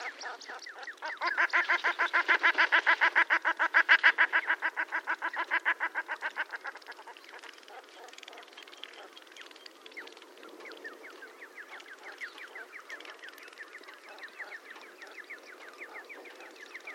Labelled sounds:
Common Shelduck (Tadorna tadorna)
- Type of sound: call, song
- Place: Porsanger, Finnmark, Norway
- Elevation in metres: 0
- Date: 2006-05-28 11:00